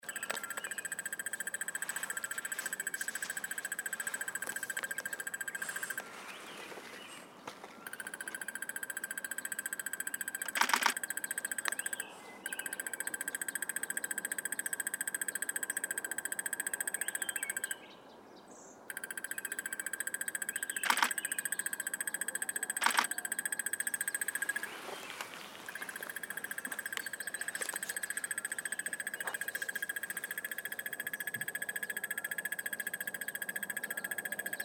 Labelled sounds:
Crested Barbet (Trachyphonus vaillantii)
- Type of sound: song
- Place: Bulawayo, Bulawayo, Bulawayo Province, Zimbabwe
- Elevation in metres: 1400
- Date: 2019-10-19 07:00
- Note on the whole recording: in the semi forested patch of suburban area of the camp